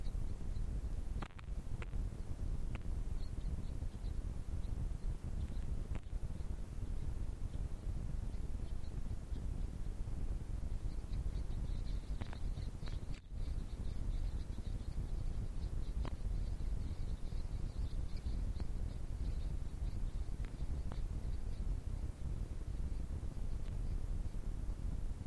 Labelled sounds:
Quailfinch (Ortygospiza atricollis)
- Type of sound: alarm call, flight call
- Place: Mara Siria Camp, Mara Triangle, Kenya
- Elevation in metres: 1800
- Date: 2014-10-24 14:30
- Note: Very windy conditions